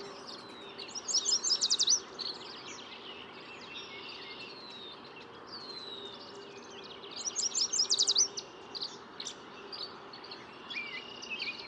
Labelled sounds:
American Yellow Warbler (Setophaga aestiva)
- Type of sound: song